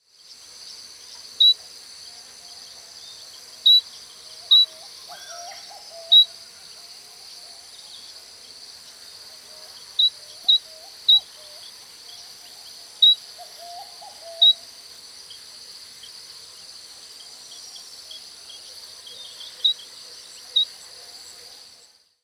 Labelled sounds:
Chestnut-breasted Mannikin (Lonchura castaneothorax)
- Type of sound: call
- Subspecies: castaneothorax
- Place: Julatten, Mareeba Shire, Queensland, Australia
- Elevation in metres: 400
- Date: 2020-01-14 17:00